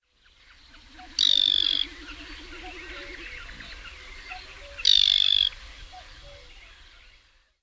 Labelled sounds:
Aquatic Warbler (Acrocephalus paludicola)
- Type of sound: call
- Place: Biebrza Marshes, Dluga Luka, Poland
- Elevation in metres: 100
- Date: 2011-05-24 07:00